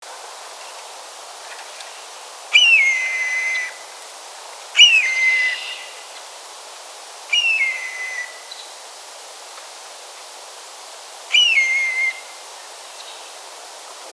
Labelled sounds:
Steller's Jay (Cyanocitta stelleri)
- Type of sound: call, imitation
- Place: Camp Polk Meadow Preserve, Sisters, Deschutes County, Oregon, United States
- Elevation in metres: 900
- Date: 2020-02-29 09:43
- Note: Mimicking red-tailed hawk